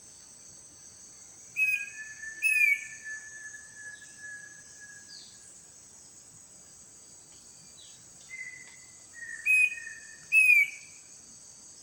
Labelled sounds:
Chestnut-backed Antbird (Poliocrania exsul)
- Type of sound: song
- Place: Pipeline Road, Soberania National Park, Panama
- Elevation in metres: 70
- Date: 2020-07-16 08:24
- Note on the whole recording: A family group of 4 or 5 antbirds foraging and singing in low vegetation